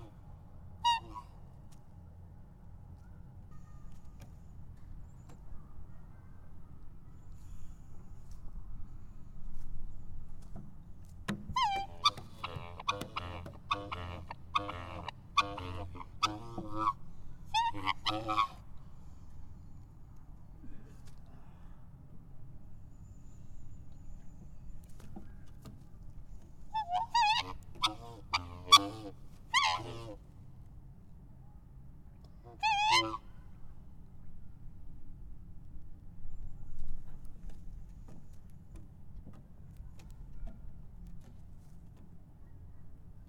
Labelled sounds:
Black Swan (Cygnus atratus)
- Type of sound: call